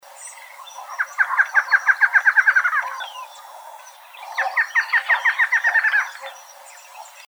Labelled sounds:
Bar-crested Antshrike (Thamnophilus multistriatus)
- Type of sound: song
- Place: Finca Getzemani, Colombia
- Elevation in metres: 1500
- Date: 2020-09-07 09:30